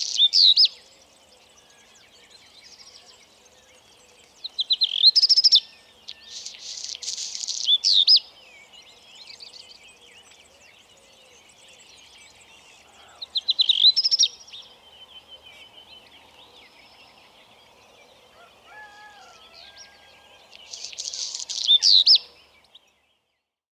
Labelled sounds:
Black Redstart (Phoenicurus ochruros)
- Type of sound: song